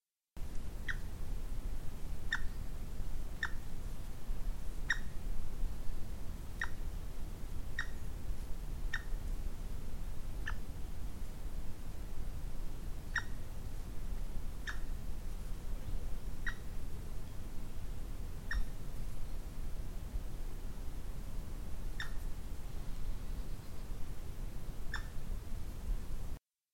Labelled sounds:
Grey-headed Woodpecker (Picus canus)
- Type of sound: call
- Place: Tübingen (near Rottenburg am Neckar), Tübingen, Baden-Württemberg, Germany
- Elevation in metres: 550
- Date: 2015-07-21 17:00